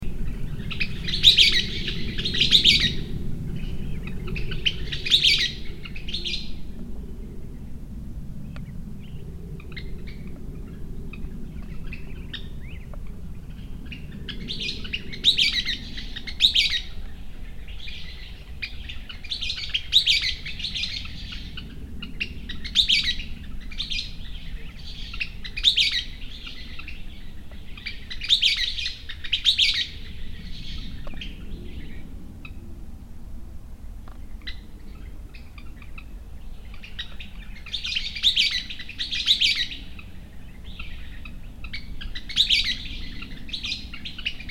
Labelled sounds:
Western Kingbird (Tyrannus verticalis)
- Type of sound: song
- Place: CPER camp, Pawnee Grasslands, Weld County, Colorado, United States
- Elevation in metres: 1700
- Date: 2013-06-06 04:20
- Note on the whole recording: Pre-dawn vocalizations. Same individuals as in XC172928. Habitat is riparian area within a lightly grazed or ungrazed experimental grassland